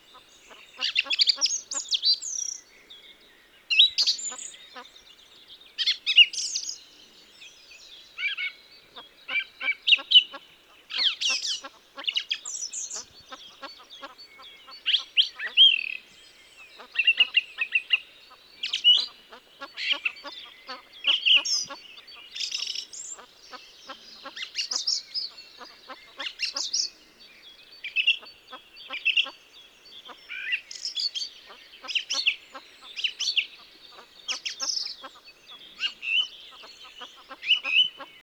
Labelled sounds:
Western Capercaillie (Tetrao urogallus)
- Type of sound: call